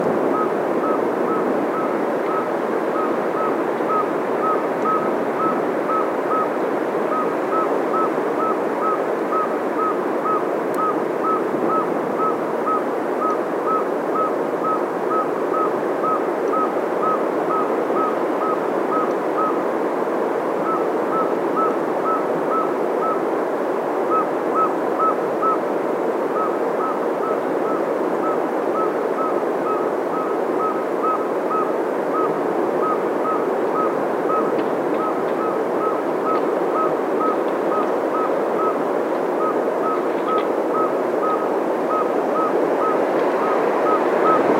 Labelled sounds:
Northern Saw-whet Owl (Aegolius acadicus)
- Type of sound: song
- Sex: male
- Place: Angeles Crest Highway mile 60.7, San Gabriel Mountains, Los Angeles County, California, United States
- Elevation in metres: 2100
- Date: 2020-03-07 19:20
- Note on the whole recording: Male advertising toots recorded in windy conditions on a north-facing slope with white fir, sugar pine, Jeffrey pine, and canyon live oak. I edited out about 20 seconds of the recording in the middle. Then I normalized the file to -3 dB. Equipment: Sony PCM-M10, Sennheiser ME62, and a Telinga 22 inch parabola hand-held